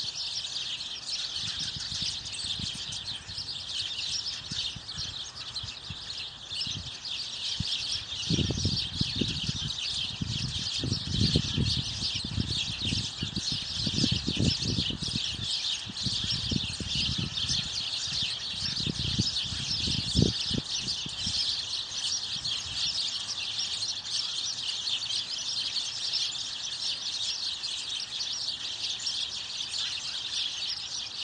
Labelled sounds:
House Sparrow (Passer domesticus)
- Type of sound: song